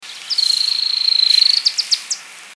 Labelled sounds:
Buff-winged Cinclodes (Cinclodes fuscus)
- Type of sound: song
- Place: Valle Challhuaco, Bariloche (PN Nahuel Huapi), Río Negro, Argentina
- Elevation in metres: 1500
- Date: 2012-11-10
- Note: Figure 4a (Lopez-Lanus in press). C. l. BLL359/25